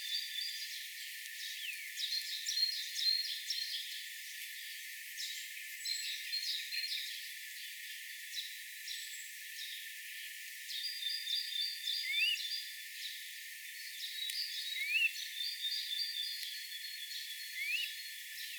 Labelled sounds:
Eurasian Nuthatch (Sitta europaea)
- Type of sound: call